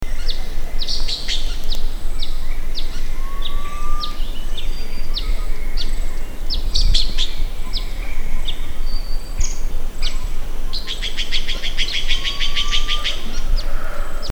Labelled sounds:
Yellow-billed Blue Magpie (Urocissa flavirostris)
- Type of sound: call
- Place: Eaglenest Wildlife Sanctuary, Arunachal Pradesh, India
- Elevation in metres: 2150
- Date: 2012-04-21 17:45